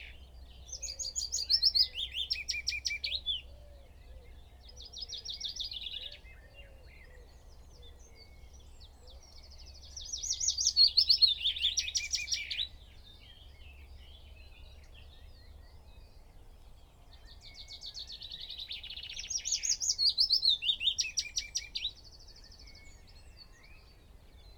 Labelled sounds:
Willow Warbler (Phylloscopus trochilus)
- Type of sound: song